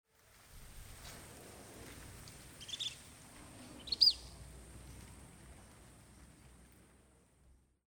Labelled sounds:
Asian Palm Swift (Cypsiurus balasiensis)
- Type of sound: alarm call, flight call
- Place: Jessore Sadar Upazila, Jessore, Khulna Division, Bangladesh
- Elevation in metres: 30
- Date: 2015-08-04 18:00
- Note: this bird was flying around its nest and agitated by the wind